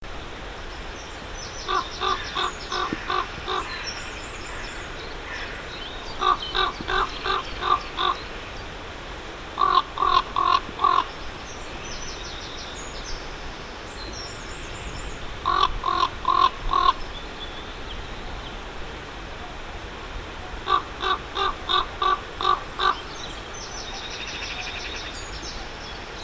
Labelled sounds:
Northern Raven (Corvus corax)
- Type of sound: call
- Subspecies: corax
- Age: adult
- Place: Great Britain (near Kinver), Staffordshire, England, United Kingdom
- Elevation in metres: 80
- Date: 2022-03-18 12:30
- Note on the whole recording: Bird calling from the top of a electricity pylon